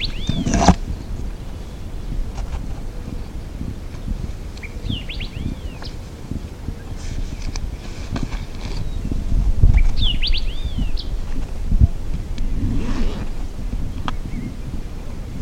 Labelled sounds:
White-eyed Vireo (Vireo griseus)
- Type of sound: song